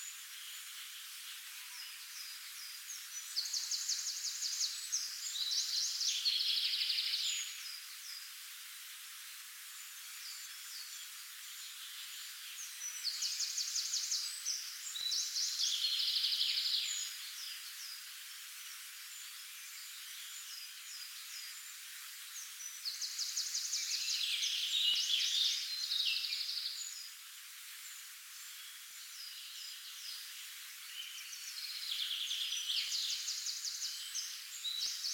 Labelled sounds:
Eurasian Wren (Troglodytes troglodytes)
- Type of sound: song